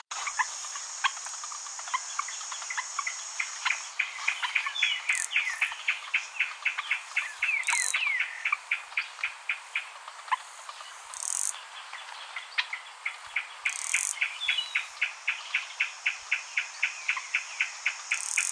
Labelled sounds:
Maranon Crescentchest (Melanopareia maranonica)
- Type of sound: call, song
- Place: Jaén area, Cajamarca, Peru
- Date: 2007-12-26 15:00
- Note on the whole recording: ID certainty 100%. (Archiv. tape 522 side A track 64 seq. A)